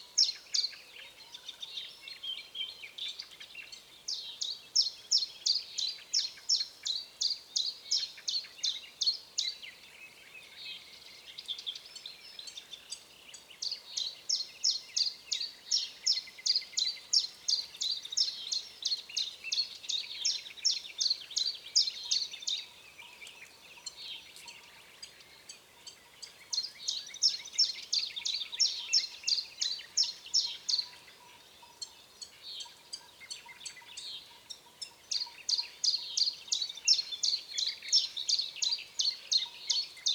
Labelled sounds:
Common Chiffchaff (Phylloscopus collybita)
- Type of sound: song